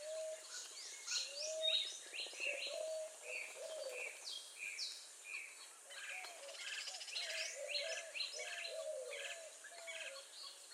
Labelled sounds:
Streak-backed Oriole (Icterus pustulatus)